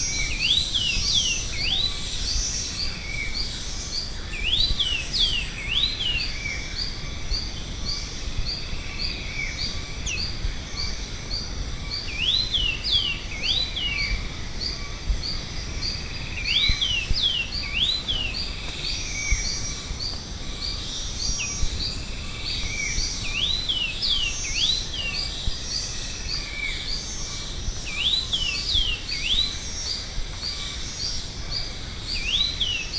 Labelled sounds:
White-winged Shrike-Tanager (Lanio versicolor)
- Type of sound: song